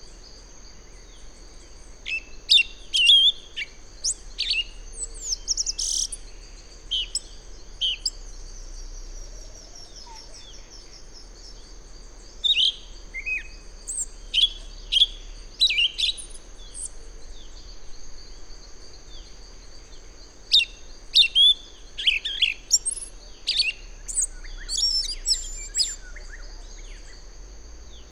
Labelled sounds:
Yellow-legged Thrush (Turdus flavipes)
- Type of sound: song